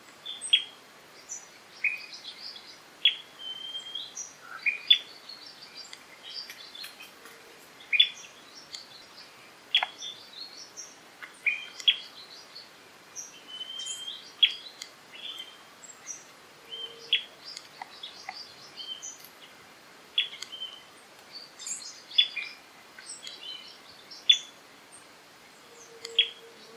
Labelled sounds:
Small-billed Elaenia (Elaenia parvirostris)
- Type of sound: call
- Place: Itauçu, Fazenda Serrinha-Goiás, Brazil
- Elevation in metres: 850
- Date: 2022-07-07 9:50